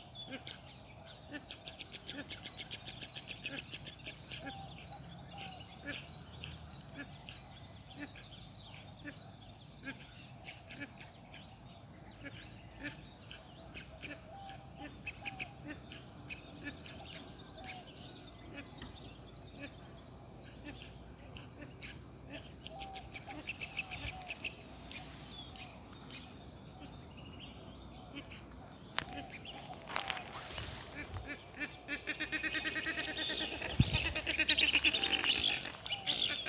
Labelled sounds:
Raja Shelduck (Radjah radjah)